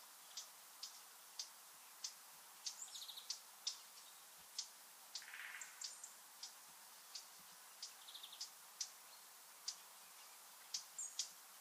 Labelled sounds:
Eurasian Blackcap (Sylvia atricapilla)
- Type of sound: call